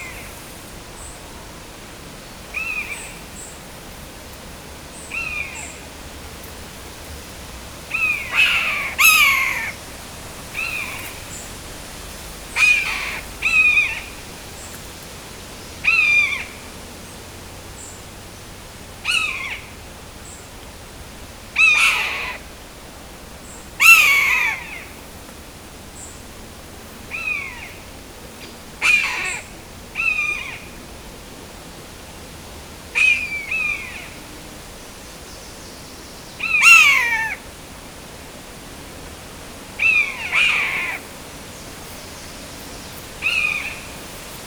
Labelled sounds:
Common Buzzard (Buteo buteo)
- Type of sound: alarm call